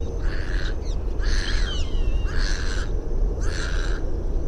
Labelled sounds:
Little Blue Heron (Egretta caerulea)
- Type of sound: flight call
- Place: Minatitlan, refineria de SAnta Alejandrina, Veracruz, Mexico
- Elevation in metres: 40
- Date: 2015-12-07 09:00
- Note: Wildtronics, adult bird